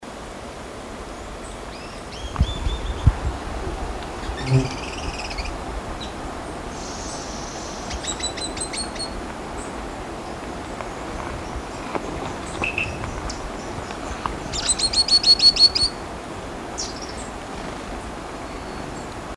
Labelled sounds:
Barred Becard (Pachyramphus versicolor)
- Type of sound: call
- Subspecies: versicolor
- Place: Zamora-Chinchipe: camp on Ventanilla-Christopher Parson trail, Reserva Tapichalaca, Ecuador
- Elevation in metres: 2550
- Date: 2005-09-20 12:40
- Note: Excited bird. Upper montane forest